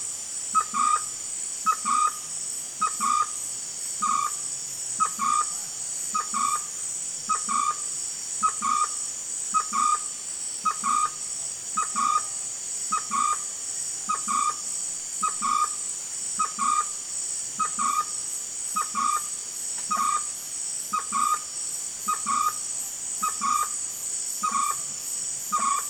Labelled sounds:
Chestnut-headed Crake (Rufirallus castaneiceps)
- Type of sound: song